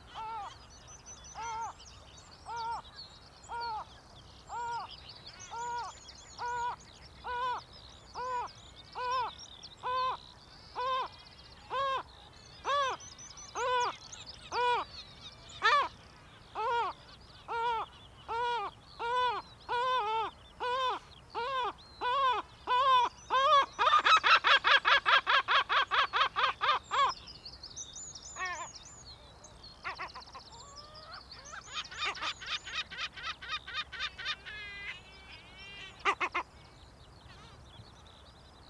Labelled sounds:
Lesser Black-backed Gull (Larus fuscus)